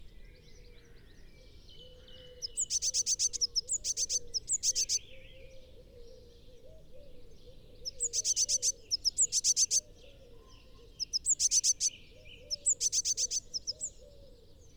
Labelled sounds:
Eurasian Blue Tit (Cyanistes caeruleus)
- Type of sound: call, wing beats
- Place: Ryedale District (near Helperthorpe), North Yorkshire, England, United Kingdom
- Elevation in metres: 80
- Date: 2016-04-27 06:04